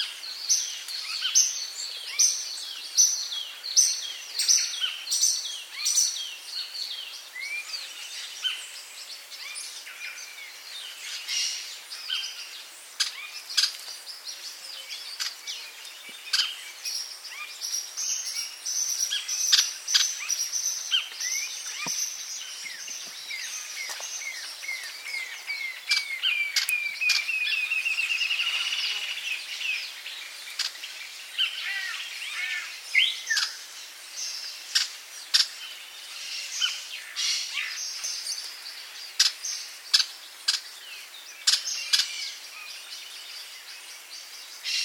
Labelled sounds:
Plain Softtail (Thripophaga fusciceps)
- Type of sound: call
- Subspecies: obidensis
- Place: Itacoatiara, State of Amazonas, Brazil
- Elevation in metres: 10
- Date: 2015-09-17 13:00
- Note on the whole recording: Natural vocalizations from one of several individuals low in viney vegetation along bank of creek. The one on mic was gathering strips of grass and other vegetation for nest-building materials